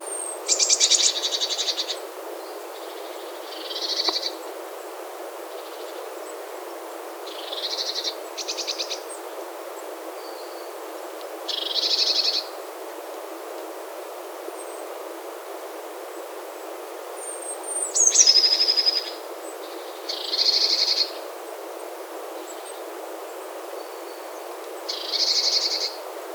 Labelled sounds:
Eurasian Blue Tit (Cyanistes caeruleus)
- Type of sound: call
- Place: Germany Augsburg, Hugenotten Weg, (Ost), Germany
- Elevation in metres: 490
- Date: 2013-01-14 09:00